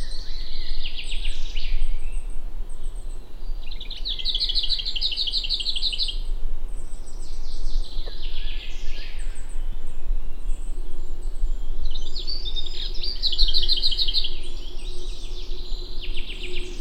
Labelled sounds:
Lesser Whitethroat (Curruca curruca)
- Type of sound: song